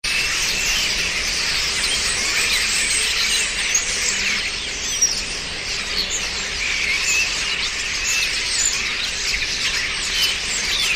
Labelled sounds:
Common Starling (Sturnus vulgaris)
- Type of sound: call
- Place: Marone, Provincia di Brescia, Lombardia, Italy
- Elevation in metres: 190
- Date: 2016-02-05 17:30
- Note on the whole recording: Some hundreds of perching birds on a tree